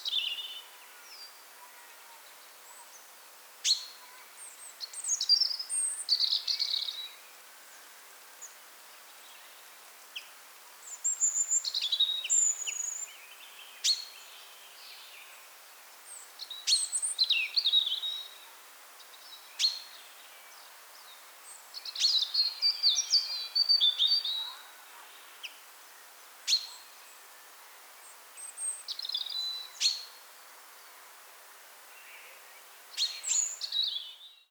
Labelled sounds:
Common Chaffinch (Fringilla coelebs)
- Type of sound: call